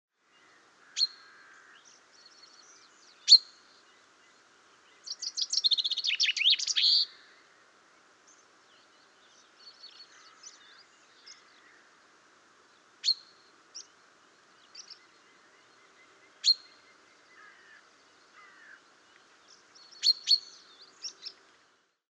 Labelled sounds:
Common Chaffinch (Fringilla coelebs)
- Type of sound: call, song
- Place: Groot Schietveld, Brecht, Antwerpen, Belgium
- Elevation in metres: 20
- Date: 2017-03-25 08:00